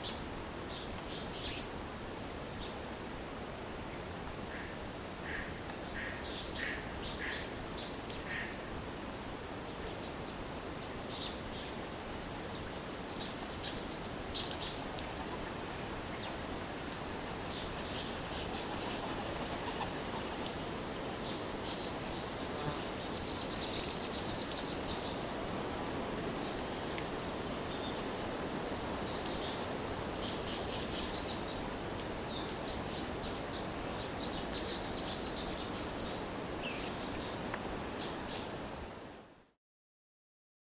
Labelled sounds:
White-rimmed Warbler (Myiothlypis leucoblephara)